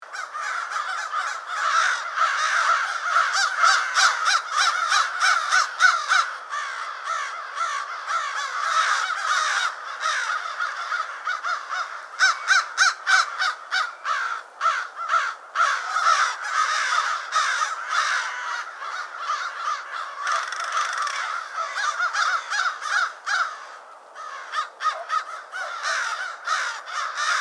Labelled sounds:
American Crow (Corvus brachyrhynchos)
- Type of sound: call
- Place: Powderhorn Park, Minneapolis, Hennepin, Minnesota, United States
- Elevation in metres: 260
- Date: 2013-11-18 14:15
- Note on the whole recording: Calls from an autumn flock of approximately 50 birds in a urban park. In addition to the standard 'caw' calls, there are several rattles, and a few soft, doubled hooting calls (e.g. 0:58, 1:06, 3:31) from a bird directly above my head. Recorded with internal mic of Olympus LS-10S. High pass filter @ 500Hz